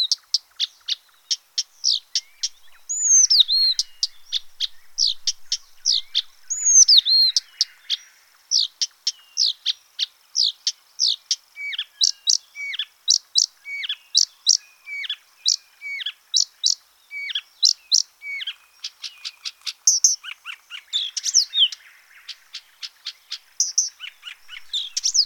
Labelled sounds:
Blyth's Reed Warbler (Acrocephalus dumetorum)